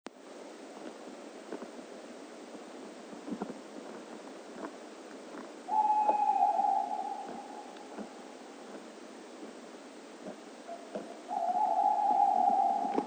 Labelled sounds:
Tawny Owl (Strix aluco)
- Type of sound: call
- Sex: male
- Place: Fischach (near Augsburg), Schwaben, Bayern, Germany
- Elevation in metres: 500
- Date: 2016-06-30 04:00
- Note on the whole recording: in mixed forest --sound was trapped .(hab.2b) -- {probably 'gnawing' mouse on my recorder} ...vielen dank an 'katha u. ihren freund max', die meinen recorder vorort brachten!